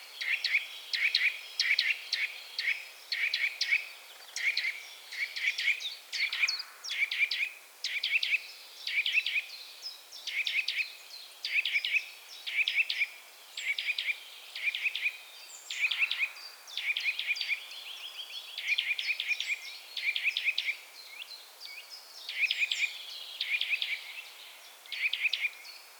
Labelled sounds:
Eurasian Nuthatch (Sitta europaea)
- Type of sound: call
- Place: Landkreis Vorpommern-Greifswald (near Wackerow), Mecklenburg-Vorpommern, Germany
- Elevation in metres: 10
- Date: 2021-04-10 11:40